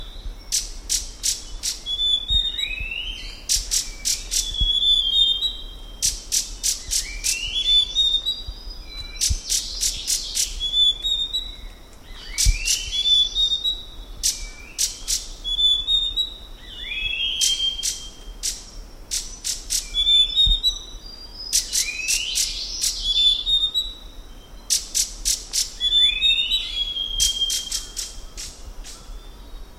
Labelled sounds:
Large Niltava (Niltava grandis)
- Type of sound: song
- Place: Pelela pass, Bhutan
- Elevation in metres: 2000
- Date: 2015-06-08 16:30